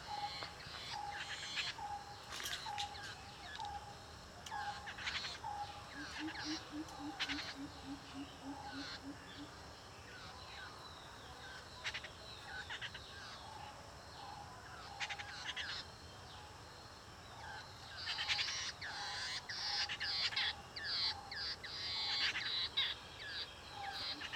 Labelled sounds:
Jungle Babbler (Argya striata)
- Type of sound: call